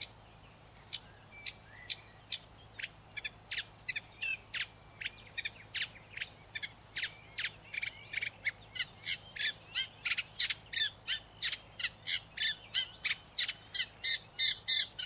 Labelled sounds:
Eurasian Reed Warbler (Acrocephalus scirpaceus)
- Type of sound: song